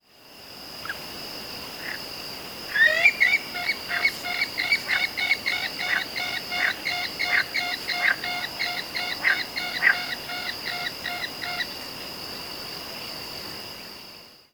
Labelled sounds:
Western Swamphen (Porphyrio porphyrio)
- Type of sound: song
- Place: Marjal dels Moros (Sagunt), Valencia, Comunidad Valenciana, Spain
- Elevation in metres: 0
- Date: 2020-06-18 02:07